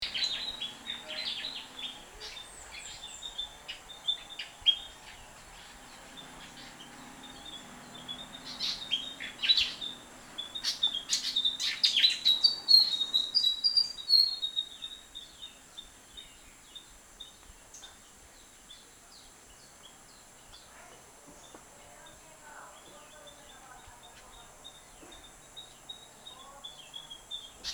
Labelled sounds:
Philippine Pied Fantail (Rhipidura nigritorquis)
- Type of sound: call
- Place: Mindanao; Zamboanga, Cabo Negro, Philippines
- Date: 2009-12-10
- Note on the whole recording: Previously published on AVoCet as AV8083. Certainty: 100%. ID determined by: seen. GPS: estimate